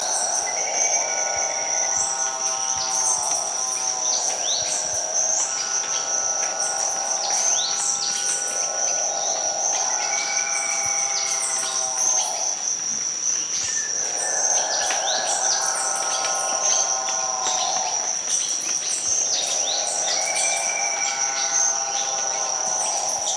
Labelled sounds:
Capuchinbird (Perissocephalus tricolor)
- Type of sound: song
- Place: km 88 area, Bolivar, Venezuela
- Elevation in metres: 100
- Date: 2002-07-25 05:45
- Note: ID certainty 100%. (Archiv. tape 152 side A track 26 seq. A)